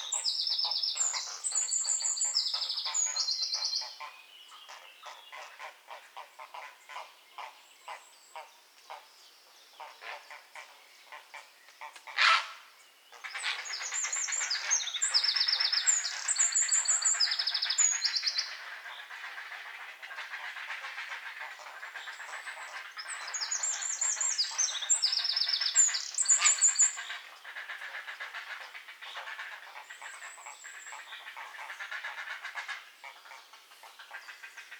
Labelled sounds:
Grey Heron (Ardea cinerea)